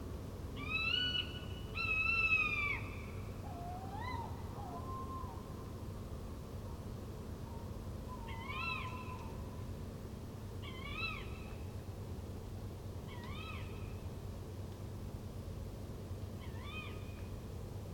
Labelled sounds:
Tawny Owl (Strix aluco)
- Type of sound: call, song
- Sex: male, uncertain
- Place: Arrondissement de Caen (near Feuguerolles-Bully), Calvados, Normandie, France
- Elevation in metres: 60
- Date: 2021-10-02 01:27